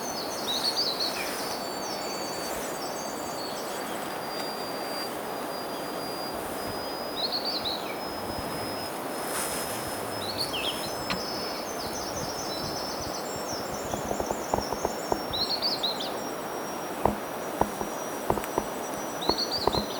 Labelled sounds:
Collared Bush Robin (Tarsiger johnstoniae)
- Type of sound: song
- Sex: male
- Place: Yushan, Taiwan
- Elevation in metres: 3200
- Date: 2018-05-24 05:48